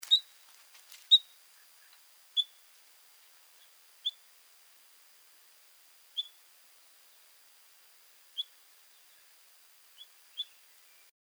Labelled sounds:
Abert's Towhee (Melozone aberti)
- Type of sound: call
- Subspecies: aberti
- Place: San Simon Cienega, Cochise County, Arizona, United States
- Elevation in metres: 1100
- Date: 2012-03-30 07:55
- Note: 2nd cut of this individual; [previously used subspecies 'vorhiesi' used by Phillips et al. not used by IOC now]